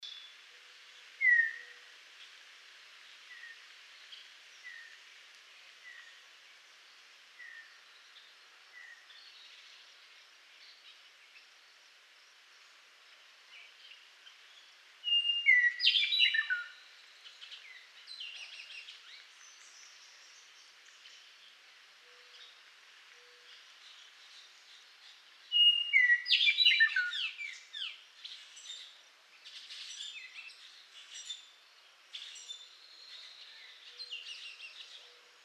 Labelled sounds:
Western Meadowlark (Sturnella neglecta)
- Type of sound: song
- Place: Crow Valley Campground, Pawnee Grasslands, CO, United States
- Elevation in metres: 1500
- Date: 2014-06-04 08:37
- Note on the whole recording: singing from the top of a tall cottonwood; counter-calling (clear peer note at start, distant ones by other bird next) and counter-singing with another; first of two recordings of this individual